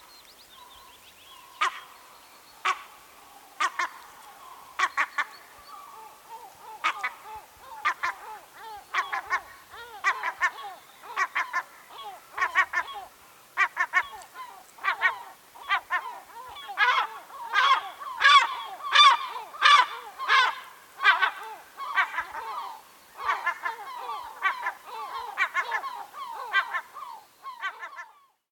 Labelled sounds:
European Herring Gull (Larus argentatus)